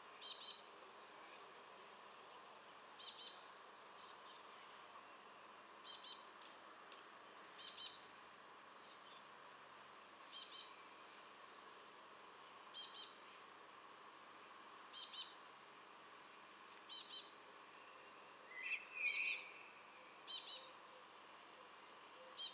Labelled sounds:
Eurasian Blue Tit (Cyanistes caeruleus)